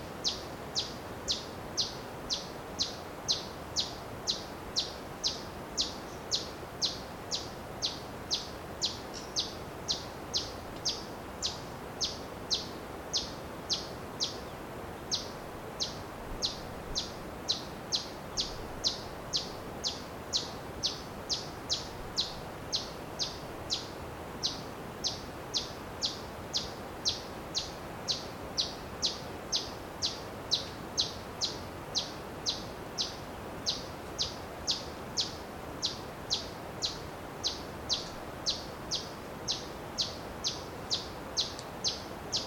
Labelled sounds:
Common Bush Tanager (Chlorospingus flavopectus)